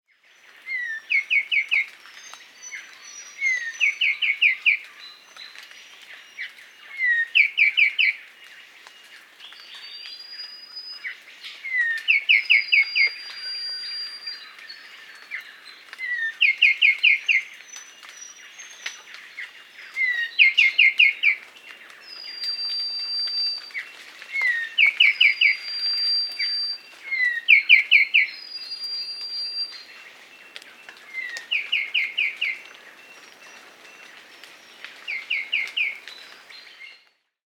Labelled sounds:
Mountain Mouse-warbler (Origma robusta)
- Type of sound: song
- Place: near Kumul Lodge, Enga province, Papua New Guinea
- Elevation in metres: 2400
- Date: 2012-07-24 08:30